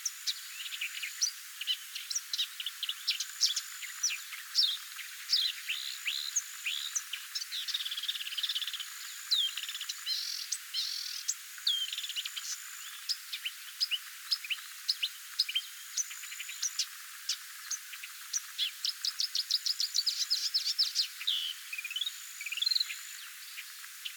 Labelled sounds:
Marsh Warbler (Acrocephalus palustris)
- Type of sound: song